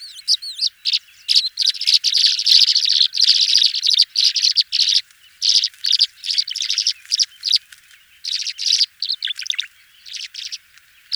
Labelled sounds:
Tree Swallow (Tachycineta bicolor)
- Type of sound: song